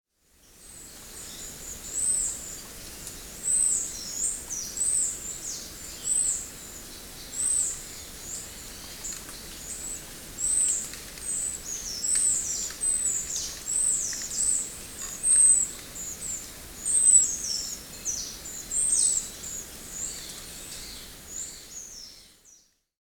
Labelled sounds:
Tit Berrypecker (Oreocharis arfaki)
- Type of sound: call
- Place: near Kumul Lodge, Enga province, Papua New Guinea
- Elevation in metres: 2600
- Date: 2012-09-19 08:00
- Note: Some Canary Flyrobin calls overlap